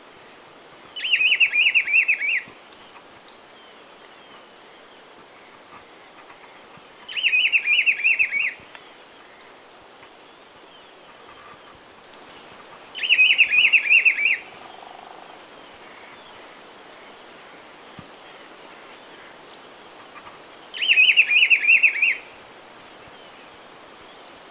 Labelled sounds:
Bar-winged Wren-Babbler (Spelaeornis troglodytoides)
- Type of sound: song
- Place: Eaglenest Pass, Eaglenest WLS, Arunachal Pradesh, India
- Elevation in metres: 2790
- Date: 2017-03-17 06:15